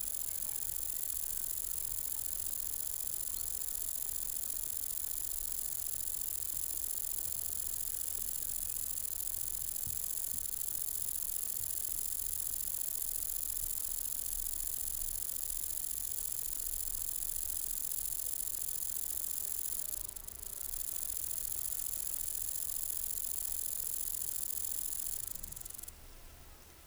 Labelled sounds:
Long-winged Conehead (Conocephalus fuscus)
- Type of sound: calling song